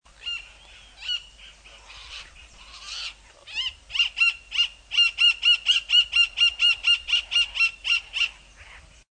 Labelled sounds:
Roadside Hawk (Rupornis magnirostris)
- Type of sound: call, flight call
- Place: Estancia La Candelaria, Lobos, Buenos Aires, Argentina
- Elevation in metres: 30
- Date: 1979-01-26 11:30